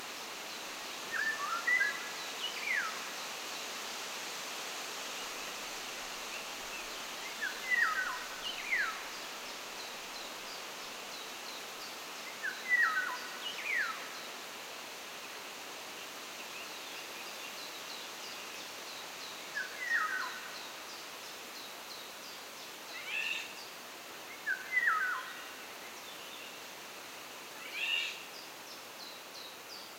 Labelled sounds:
Eurasian Golden Oriole (Oriolus oriolus)
- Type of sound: song
- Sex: male
- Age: adult
- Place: Dubrava, Brescki rajon, Brest Region, Belarus
- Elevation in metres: 160
- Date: 2023-07-03 17:58